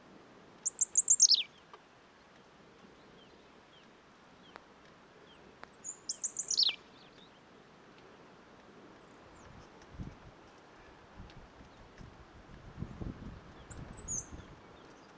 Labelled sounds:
Pink-breasted Lark (Calendulauda poecilosterna)
- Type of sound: song
- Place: Galdessa Camp, Tsavo, Taita-Taveta County, Kenya
- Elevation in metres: 340
- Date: 2015-10-23 11:00